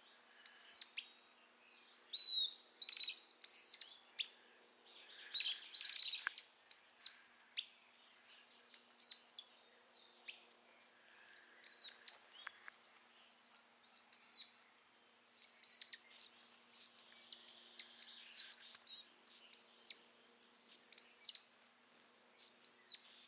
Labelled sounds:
Northern Beardless Tyrannulet (Camptostoma imberbe)